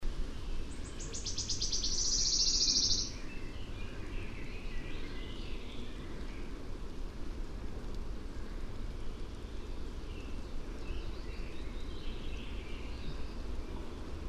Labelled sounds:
Wood Warbler (Phylloscopus sibilatrix)
- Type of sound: song
- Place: Pollevann, Aas, Akershus, Norway
- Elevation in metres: 10
- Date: 2006-06-05